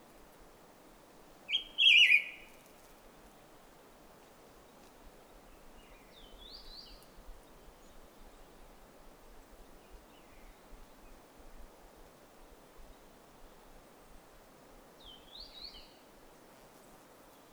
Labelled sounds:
White-whiskered Laughingthrush (Trochalopteron morrisonianum)